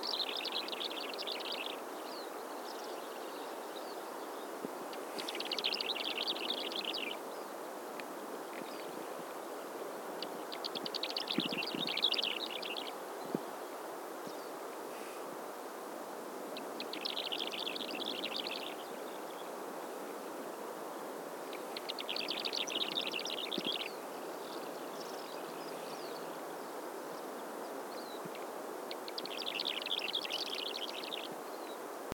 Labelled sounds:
Mediterranean Short-toed Lark (Alaudala rufescens)
- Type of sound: song